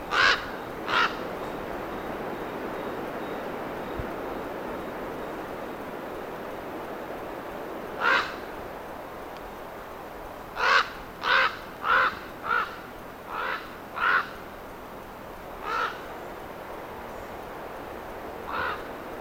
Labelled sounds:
Northern Raven (Corvus corax)
- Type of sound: call
- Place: Aguacate, Jalisco, Mexico
- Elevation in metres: 1100
- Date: 2012-11-25 08:30